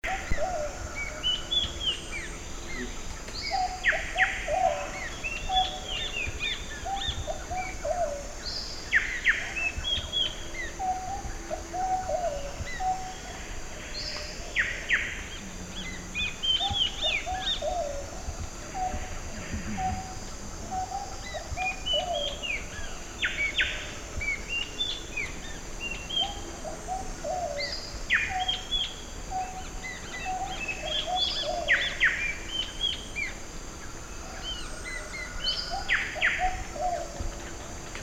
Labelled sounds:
Amazonian Streaked Antwren (Myrmotherula multostriata)
- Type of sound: song
- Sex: male
- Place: Trairão, Para, Brazil
- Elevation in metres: 110
- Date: 2013-09-26 09:30